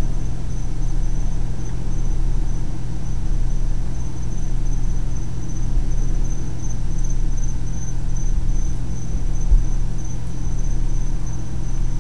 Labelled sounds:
Gundlach’s trig (Cyrtoxipha gundlachi)
- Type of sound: calling song